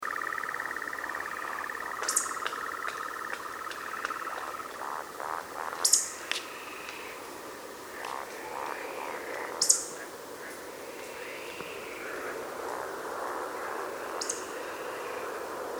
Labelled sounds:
Eurasian Woodcock (Scolopax rusticola)
- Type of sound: flight call
- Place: Goirle, Goirle, Noord-Brabant, Netherlands
- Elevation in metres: 20
- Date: 2019-06-23 22:30